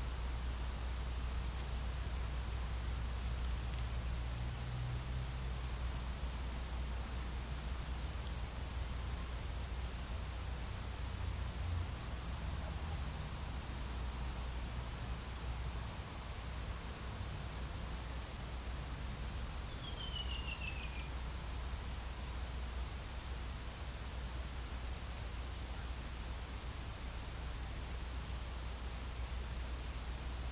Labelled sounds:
Redwing (Turdus iliacus)